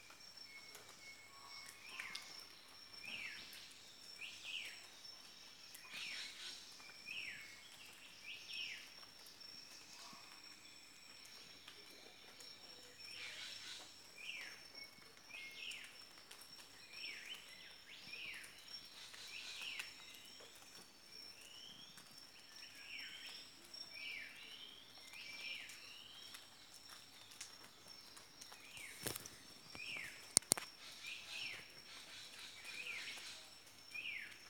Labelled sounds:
Black-faced Monarch (Monarcha melanopsis)
- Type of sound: call